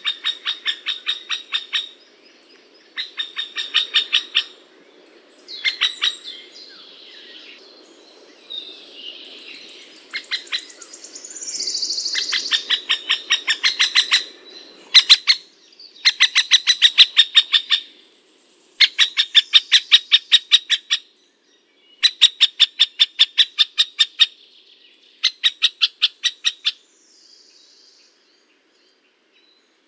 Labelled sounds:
Middle Spotted Woodpecker (Dendrocoptes medius)